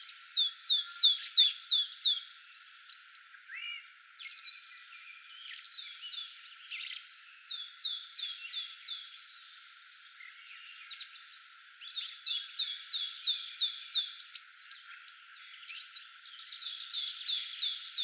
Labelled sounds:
Great Tit (Parus major)